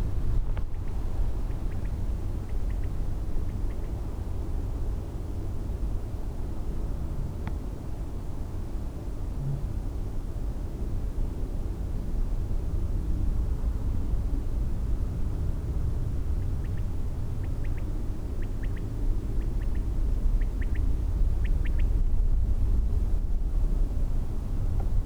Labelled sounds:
Common Quail (Coturnix coturnix)
- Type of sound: nocturnal flight call